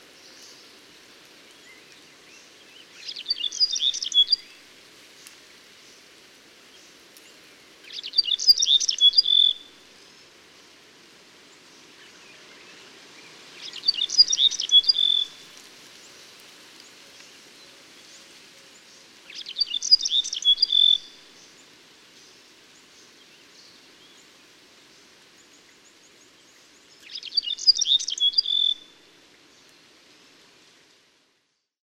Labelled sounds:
Brown-rumped Bunting (Emberiza affinis)
- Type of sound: song